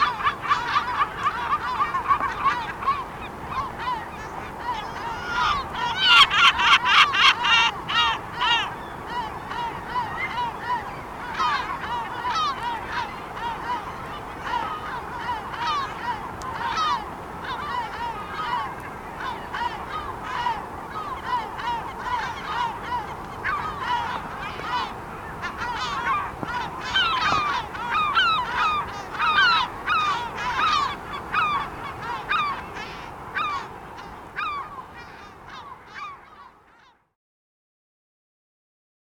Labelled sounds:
Lesser Black-backed Gull (Larus fuscus)